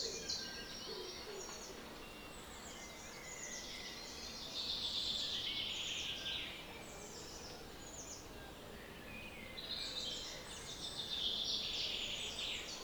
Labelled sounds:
Stock Dove (Columba oenas)
- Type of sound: song